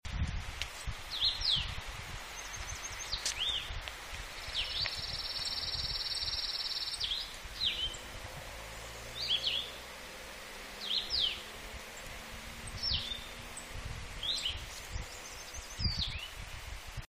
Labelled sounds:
Blue-headed Vireo (Vireo solitarius)
- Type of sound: song
- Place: Elk Island National Park, AB, Canada
- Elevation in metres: 750
- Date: 2014-05-24 12:00